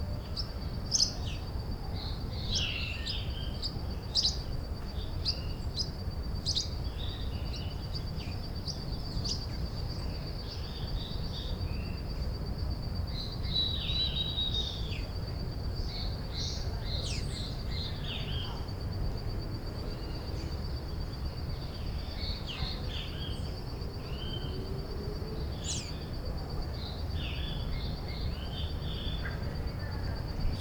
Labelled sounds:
Spectacled Parrotlet (Forpus conspicillatus)
- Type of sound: song
- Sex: female, male
- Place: Universidad del Quindío, Armenia, Quindio, Colombia
- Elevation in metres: 1500
- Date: 2007-11-07 08:10
- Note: Ref OHM003B 0313. Una pareja en borde de bosque. 20m del mic.Vocalizacion natural